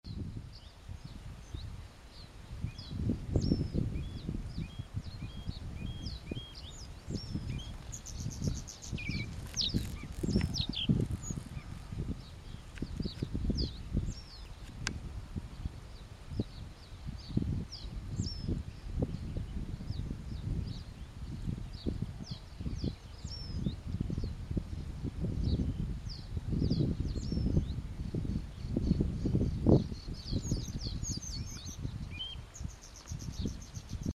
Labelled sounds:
Common Reed Bunting (Emberiza schoeniclus)
- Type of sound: song
- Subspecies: ukrainae
- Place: Toky, Pidvolochys'kyi district, Ternopil's'ka oblast, Ukraine
- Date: 2017-05-02 12:21